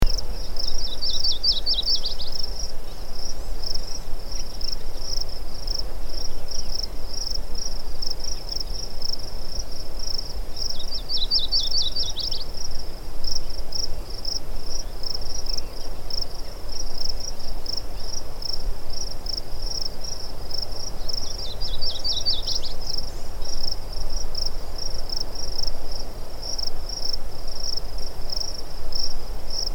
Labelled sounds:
Virginia's Warbler (Leiothlypis virginiae)
- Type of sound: song
- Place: FR375, Manti-La Sal National Forest (near Paradox), Montrose County, Colorado, United States
- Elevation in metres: 2200
- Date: 2014-05-19 19:00
- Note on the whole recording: Song from bird 10-12m up several year-old PJ burn area hillside